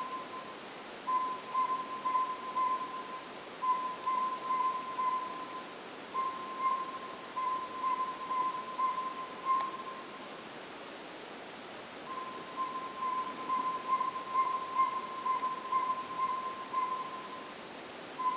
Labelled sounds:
Northern Saw-whet Owl (Aegolius acadicus)
- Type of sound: song